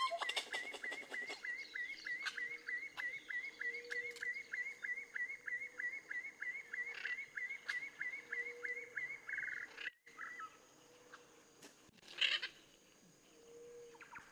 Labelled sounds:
Crested Oropendola (Psarocolius decumanus)